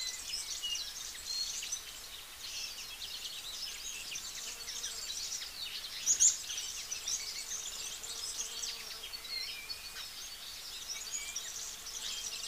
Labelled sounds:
Common Linnet (Linaria cannabina)